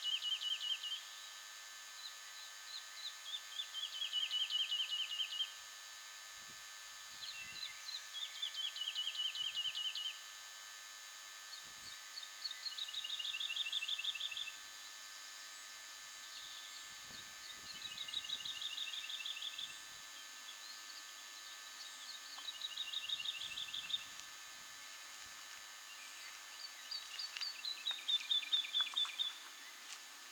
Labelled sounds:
Woodlark (Lullula arborea)
- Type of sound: song